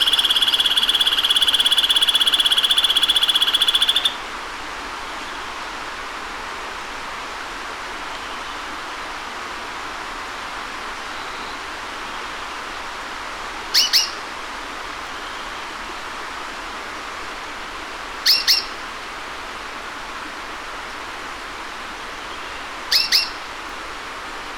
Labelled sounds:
Merida Tapaculo (Scytalopus meridanus)
- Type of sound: song